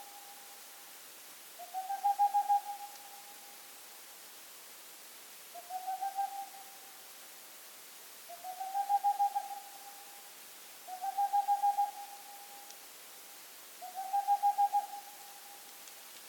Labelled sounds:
Boreal Owl (Aegolius funereus)
- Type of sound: song